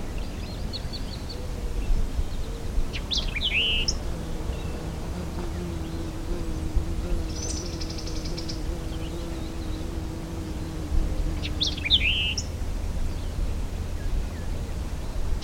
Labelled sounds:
White-eyed Vireo (Vireo griseus)
- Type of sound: song